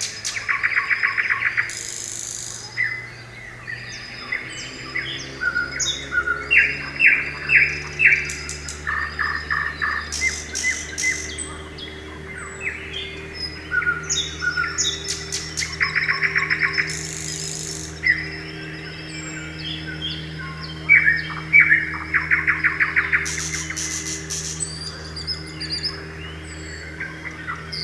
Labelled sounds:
Thrush Nightingale (Luscinia luscinia)
- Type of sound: song